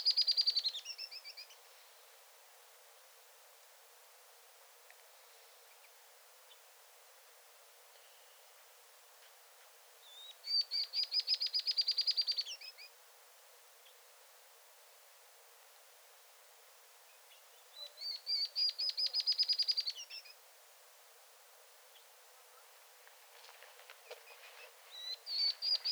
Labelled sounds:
Itatiaia Spinetail (Asthenes moreirae)
- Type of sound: song